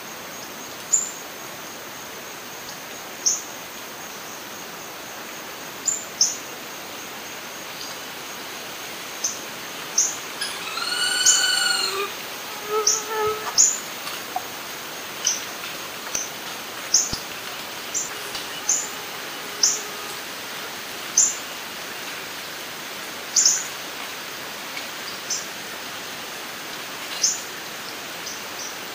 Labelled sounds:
Whiskered Myiobius (Myiobius barbatus)
- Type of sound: call
- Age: adult
- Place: Itapoá, Santa Catarina, Brazil
- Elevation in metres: 20
- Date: 2020-02-14 10:56